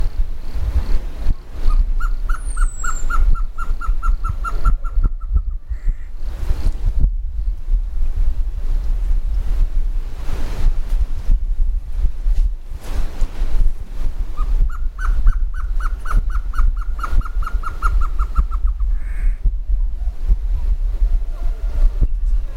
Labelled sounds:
Great Antshrike (Taraba major)
- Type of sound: song
- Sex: male
- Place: Reserva El Jaguar, Jinotega, Nicaragua
- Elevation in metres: 1300
- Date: 2018-03-14 16:00
- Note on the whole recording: Caffee plantation with shade and soraunded with cloud forest. Recording not modified. Species accidental at Reserva El Jaguar